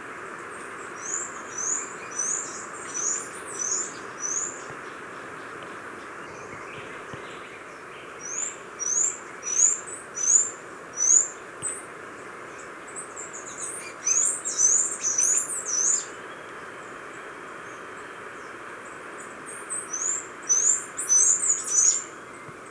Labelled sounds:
Black-capped Hemispingus (Kleinothraupis atropileus)
- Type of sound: dawn song